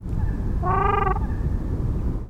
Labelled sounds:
Ruddy Shelduck (Tadorna ferruginea)
- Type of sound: call
- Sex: female, male
- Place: Gießen (near Hungen), Gießen, Hessen, Germany
- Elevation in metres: 140
- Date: 2019-11-16 11:00
- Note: 2 male, 1 female